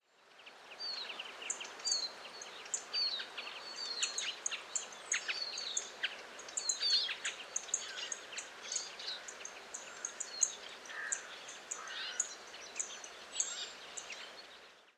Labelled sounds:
Rustic Bunting (Emberiza rustica)
- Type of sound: call
- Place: Sönnerstgrundet, Umeå, Västerbottens län, Sweden
- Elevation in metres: 0
- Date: 2021-08-29 08:00